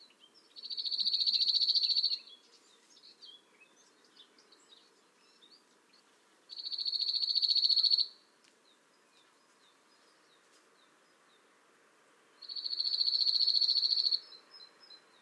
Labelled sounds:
Cirl Bunting (Emberiza cirlus)
- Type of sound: song
- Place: Lavagno (near San Briccio), Verona, Veneto, Italy
- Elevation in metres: 220
- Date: 2015-04-25 08:00